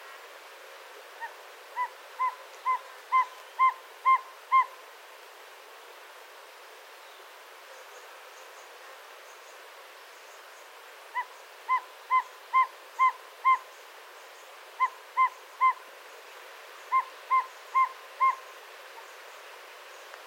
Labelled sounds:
Mountain Pygmy Owl (Glaucidium gnoma)
- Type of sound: song
- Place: Huachuca Canyon, Ft Huachuca, Arizona, United States
- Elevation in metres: 1700
- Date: 2015-03-24 08:00